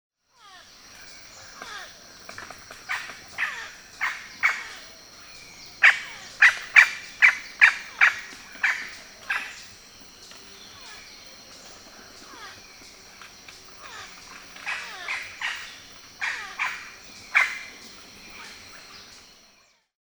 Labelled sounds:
Russet-backed Oropendola (Psarocolius angustifrons)
- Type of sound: call
- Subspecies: angustifrons
- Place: Wildsumaco, 5km NW Guagua Sumaco, Napo, Ecuador
- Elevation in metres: 1450
- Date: 2011-02-14 8:45
- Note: Near a large roost